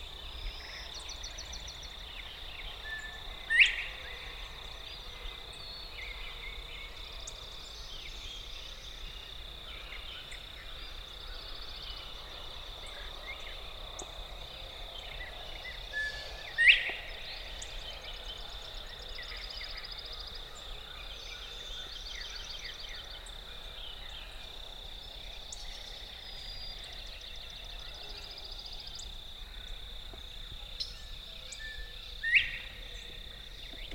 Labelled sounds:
Northern Bobwhite (Colinus virginianus)
- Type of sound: song